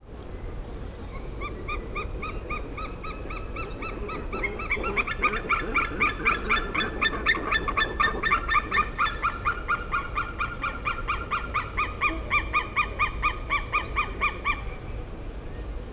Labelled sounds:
White-tailed Eagle (Haliaeetus albicilla)
- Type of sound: call
- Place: Landkreis Vorpommern-Greifswald (near Bugewitz), Mecklenburg-Vorpommern, Germany
- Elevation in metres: 0
- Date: 2020-07-13 13:30